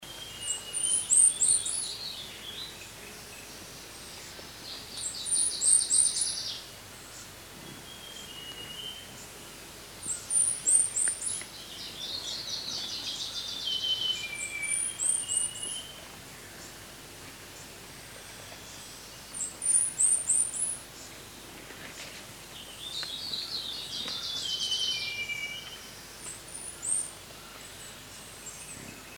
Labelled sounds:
Chestnut-capped Brushfinch (Arremon brunneinucha)
- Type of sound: song
- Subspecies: frontalis
- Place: Pichincha: Tandayapa ridge 3 km SSW Tandayapa, Ecuador
- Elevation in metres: 2250
- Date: 2004-06-28 06:10